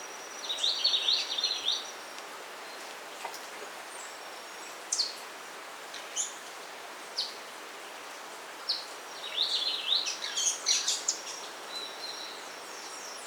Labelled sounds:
Crested Ant Tanager (Habia cristata)
- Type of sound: call